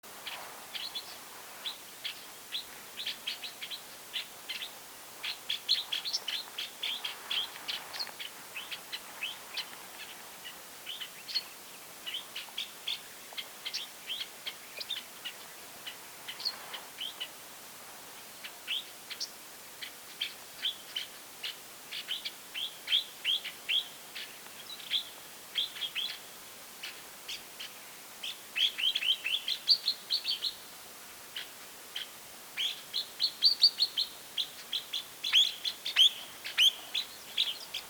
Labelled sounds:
Eastern Rock Nuthatch (Sitta tephronota)
- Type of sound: call
- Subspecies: tephronota
- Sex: female, male
- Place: Zhanakorgan District, Kyzylorda Province, Kazakhstan
- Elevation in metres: 360
- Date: 2014-05-03 06:30